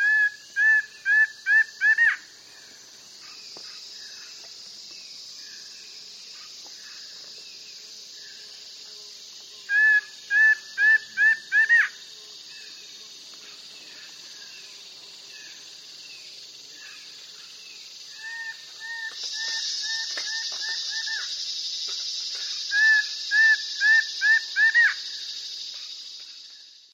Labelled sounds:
Plain-winged Antshrike (Thamnophilus schistaceus)
- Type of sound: song